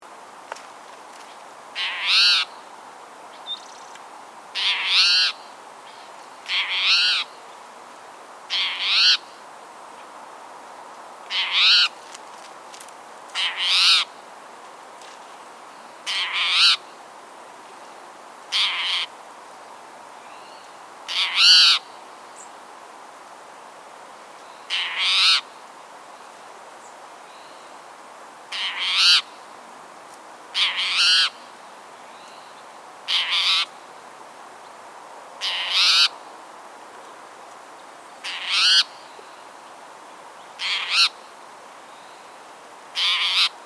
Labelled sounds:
Spotted Towhee (Pipilo maculatus)
- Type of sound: call
- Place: McClellan Ranch Preserve, Santa Clara, California, United States
- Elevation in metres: 100
- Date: 2012-09-05 06:30